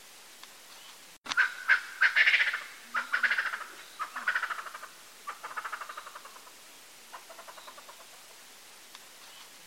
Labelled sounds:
Red-billed Spurfowl (Pternistis adspersus)
- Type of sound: call
- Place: Erongo, Namibia
- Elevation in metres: 1700
- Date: 2015-01-06 19:30
- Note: Bird heard calling in the evening after sundown in a sandy, desert environment with trees around